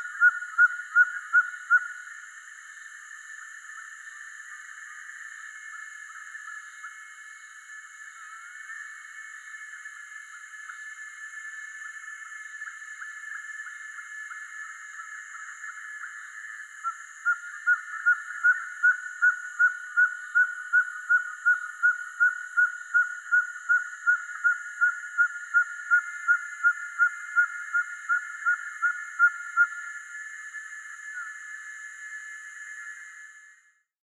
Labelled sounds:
Ferruginous Pygmy Owl (Glaucidium brasilianum)
- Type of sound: song